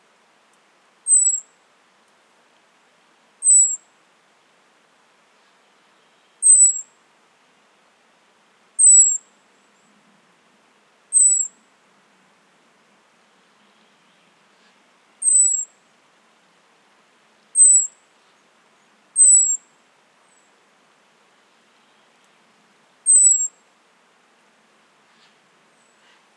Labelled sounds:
European Robin (Erithacus rubecula)
- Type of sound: alarm call